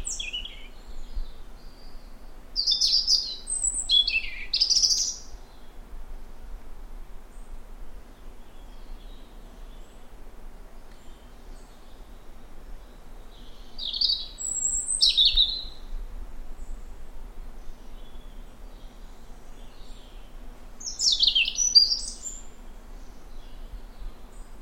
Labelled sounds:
European Robin (Erithacus rubecula)
- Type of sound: song